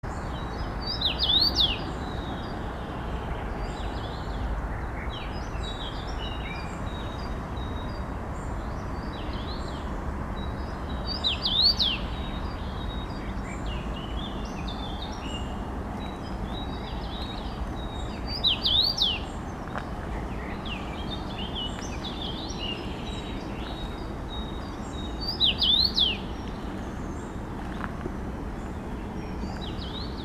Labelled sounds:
Common Rosefinch (Carpodacus erythrinus)
- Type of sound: song
- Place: Cheboksary, gorod Cheboksary, Республика Чувашская - Чувашия, Russian Federation
- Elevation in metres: 190
- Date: 2018-06-01 07:00